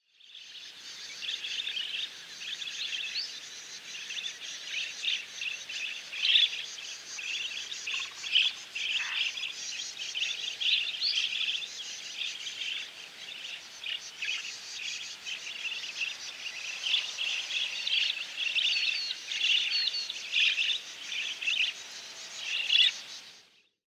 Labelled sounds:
Budgerigar (Melopsittacus undulatus)
- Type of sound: call
- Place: Longreach, Queensland, Australia
- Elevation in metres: 190
- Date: 2014-03-27 16:00